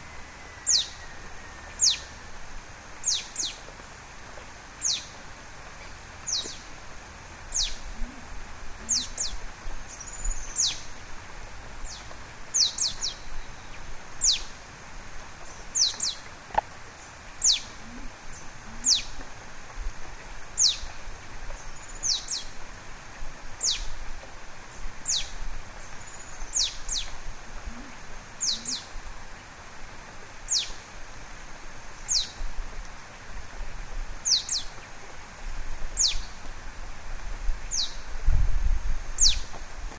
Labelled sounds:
Mountain Bulbul (Ixos mcclellandii)
- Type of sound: call